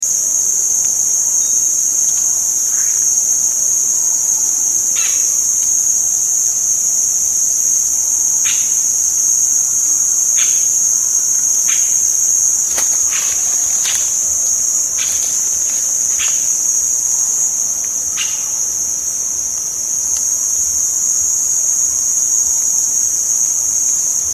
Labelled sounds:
Yellow-rumped Cacique (Cacicus cela)
- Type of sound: call
- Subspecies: cela
- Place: Paragominas, PA, Brazil, Bacia 100
- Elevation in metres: 100
- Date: 2010-09-07 09:25
- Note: varzea